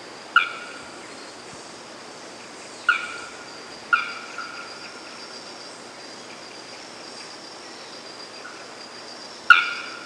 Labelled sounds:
Bearded Bellbird (Procnias averano)